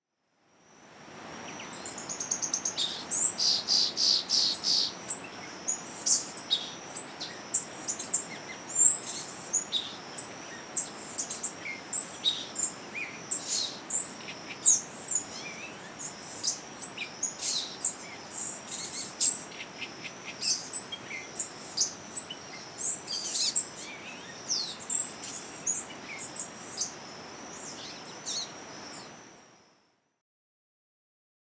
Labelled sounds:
Violaceous Euphonia (Euphonia violacea)
- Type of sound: song
- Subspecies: aurantiicollis
- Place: Guarau, Peruibe, Sao Paulo, Brazil
- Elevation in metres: 135
- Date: 2021-09-14 07:41